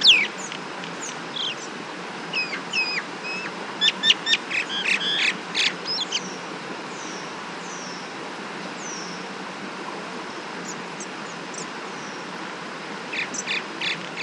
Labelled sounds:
Common Myna (Acridotheres tristis)
- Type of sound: song